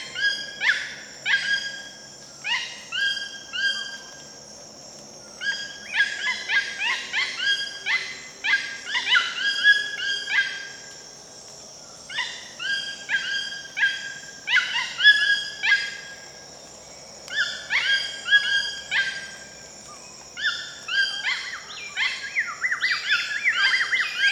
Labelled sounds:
White-throated Toucan (Ramphastos tucanus)
- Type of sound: canto